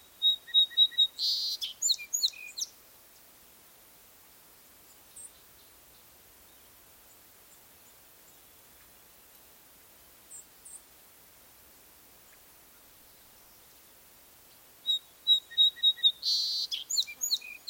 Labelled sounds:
Song Sparrow (Melospiza melodia)
- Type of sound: song